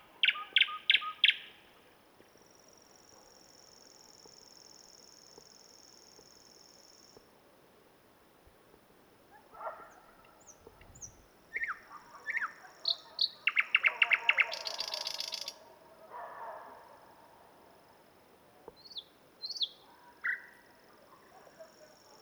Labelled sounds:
Thrush Nightingale (Luscinia luscinia)
- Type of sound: song